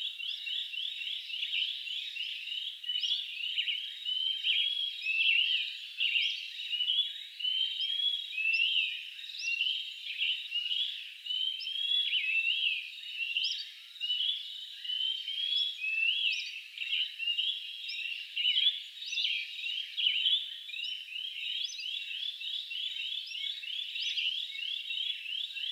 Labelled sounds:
Greater Pewee (Contopus pertinax)
- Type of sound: dawn song